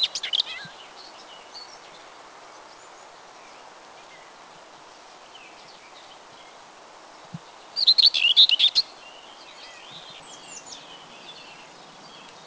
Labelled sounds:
Common Whitethroat (Sylvia communis)
- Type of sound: song